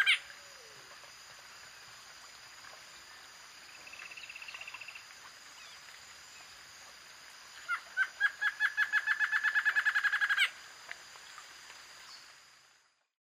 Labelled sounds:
Chestnut-backed Antshrike (Thamnophilus palliatus)